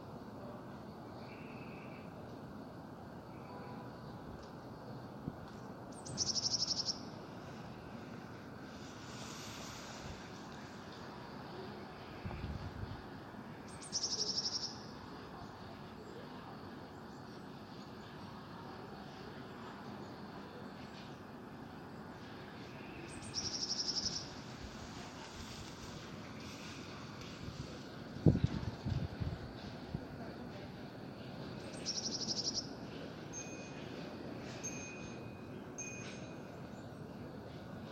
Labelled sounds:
Eurasian Blue Tit (Cyanistes caeruleus)